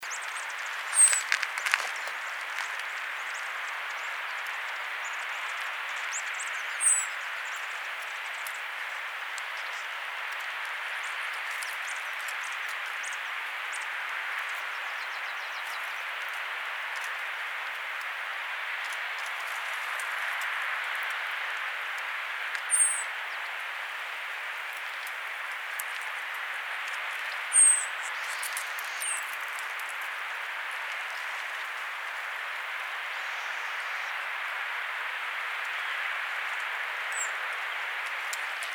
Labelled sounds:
Great Inca Finch (Incaspiza pulchra)
- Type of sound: call
- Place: Santa Eulalia Rd below San Pedro de Casta, Lima dept., Peru
- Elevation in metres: 2150
- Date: 2012-06-02 10:00
- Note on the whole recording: Response to playback from two birds sitting about 1m up in deciduous shrubs on arid slopes